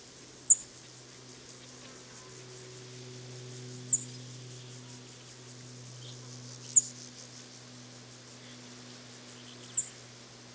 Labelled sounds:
Cirl Bunting (Emberiza cirlus)
- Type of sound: call
- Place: Lesbos Prefecture (near Petra), North Aegean, Egeo, Greece
- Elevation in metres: 0
- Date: 2016-05-26 08:00